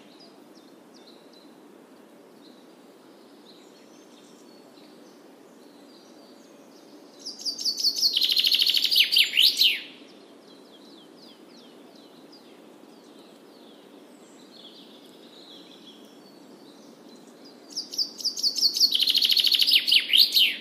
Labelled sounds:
Common Chaffinch (Fringilla coelebs)
- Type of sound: song